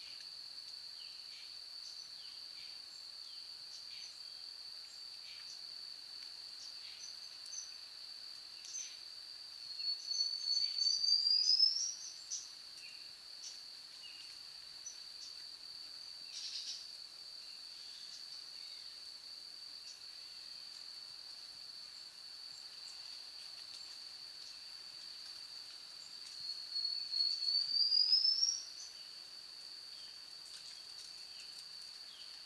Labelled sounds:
Prairie Warbler (Setophaga discolor)
- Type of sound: song